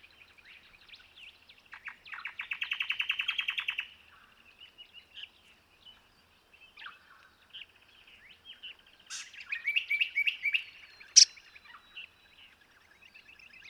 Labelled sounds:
New Caledonian Thicketbird (Cincloramphus mariae)
- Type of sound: call